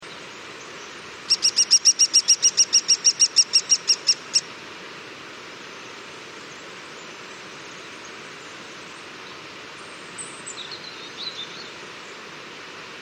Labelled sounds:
Lesser Spotted Woodpecker (Dryobates minor)
- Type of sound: call
- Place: El Baix Llobregat (near Abrera), Barcelona, Catalunya, Spain
- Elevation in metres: 90
- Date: 2017-03-25 10:32